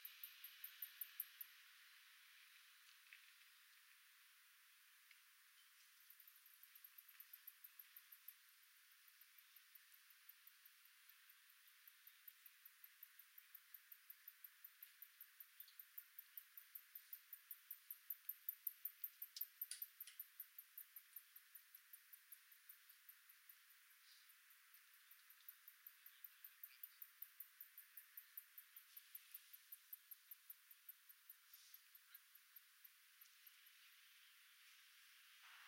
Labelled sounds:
Eurasian Particolored Bat (Vespertilio murinus)
- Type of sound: song
- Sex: male
- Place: Wrocław Voivodeship (near Wrocław), Wrocław, Dolnośląskie, Poland
- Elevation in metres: 110
- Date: 2021-10-26 19:30
- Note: Bat vocalised from block of flats